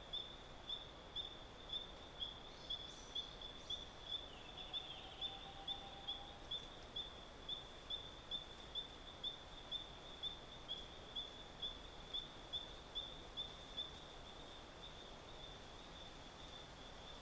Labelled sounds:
Moustached Antpitta (Grallaria alleni)
- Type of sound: song